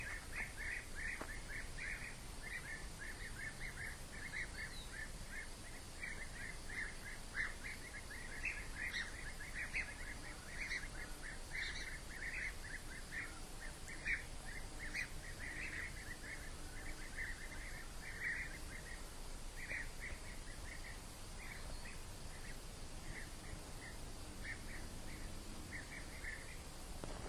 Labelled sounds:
European Bee-eater (Merops apiaster)
- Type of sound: flight call
- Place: Santeramo in Colle, Città Metropolitana di Bari, Puglia, Italy
- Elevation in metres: 460
- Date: 2017-06-04 19:30